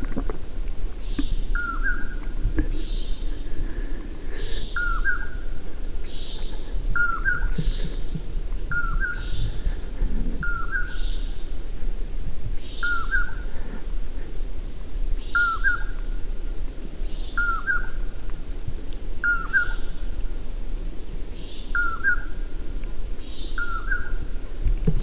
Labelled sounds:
Common Poorwill (Phalaenoptilus nuttallii)
- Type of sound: song